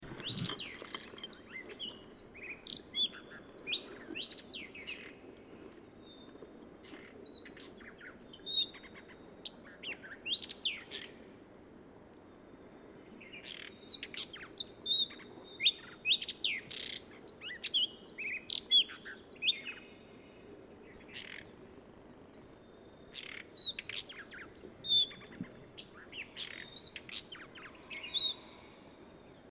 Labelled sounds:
Little Rock Thrush (Monticola rufocinereus)
- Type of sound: song
- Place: Tanomah, Tanomah, Aseer Province, Saudi Arabia
- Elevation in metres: 2300
- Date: 2022-08-18 13:30